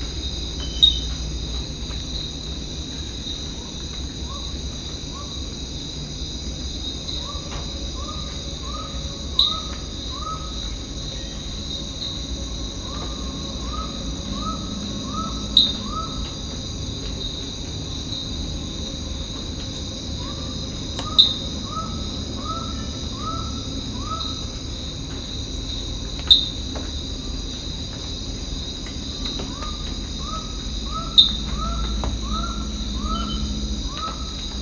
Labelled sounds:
Collared Forest Falcon (Micrastur semitorquatus)
- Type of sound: song